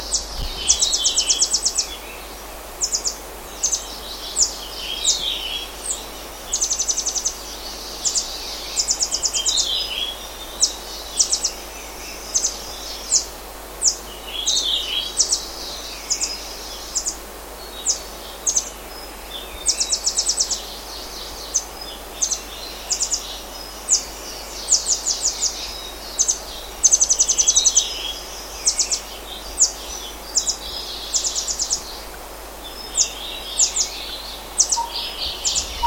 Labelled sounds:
Sichuan Leaf Warbler (Phylloscopus forresti)
- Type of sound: song
- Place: Erlang, Sichuan, China
- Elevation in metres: 2400
- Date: 2015-06-08 09:30